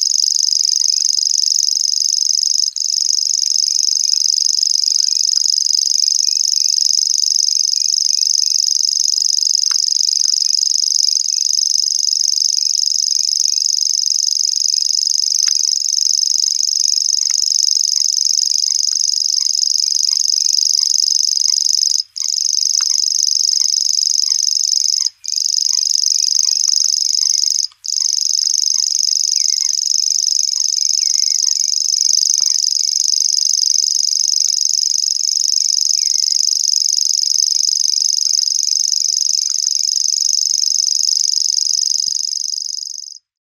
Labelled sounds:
Common Grasshopper Warbler (Locustella naevia)
- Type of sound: song